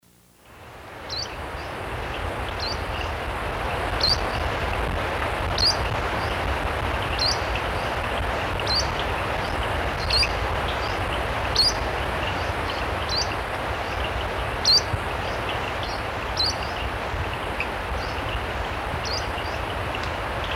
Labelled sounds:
Brown-backed Chat-Tyrant (Ochthoeca fumicolor)
- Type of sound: dawn song
- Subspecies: brunneifrons
- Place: Azuay: Cañayacu 7 km NNE Chaucha, Ecuador
- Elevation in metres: 3250
- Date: 1995-02-11 05:50